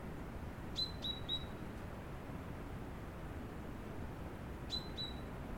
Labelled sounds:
Common Chaffinch (Fringilla coelebs)
- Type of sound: call
- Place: Castell Vilanova d'Escornalbou, Spain
- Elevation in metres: 600
- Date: 2020-08-04 10:00